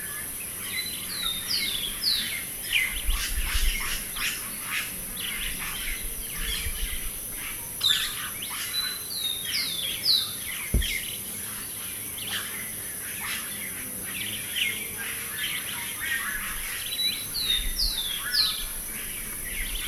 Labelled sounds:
Rufous-collared Sparrow (Zonotrichia capensis)
- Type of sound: song
- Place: PP Urugua-i, Misiones, Argentina
- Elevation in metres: 320
- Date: 2018-12-01 11:30